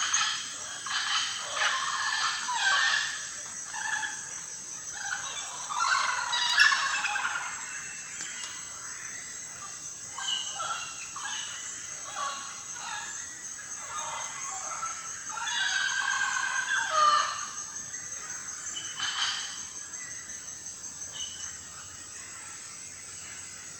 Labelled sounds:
Southern Mealy Amazon (Amazona farinosa)
- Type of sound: song